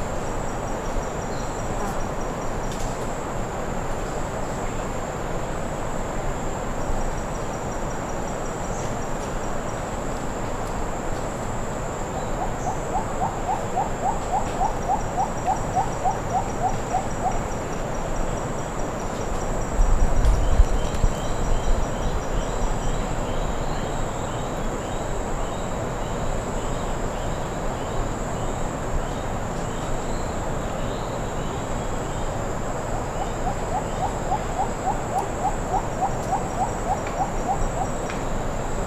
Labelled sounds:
Amboyna Cuckoo-Dove (Macropygia amboinensis)
- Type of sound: song